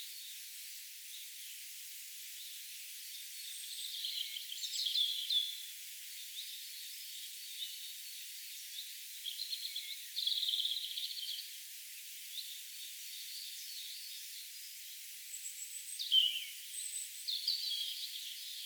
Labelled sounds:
European Robin (Erithacus rubecula)
- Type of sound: song